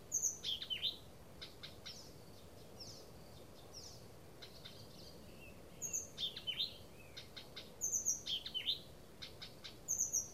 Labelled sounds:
Blyth's Reed Warbler (Acrocephalus dumetorum)
- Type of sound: song